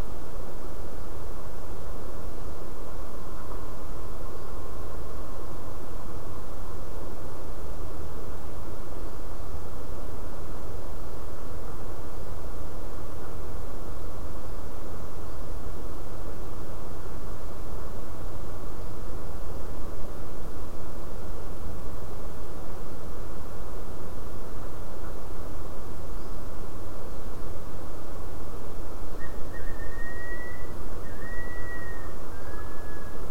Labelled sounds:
Western Striolated Puffbird (Nystalus obamai)
- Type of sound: song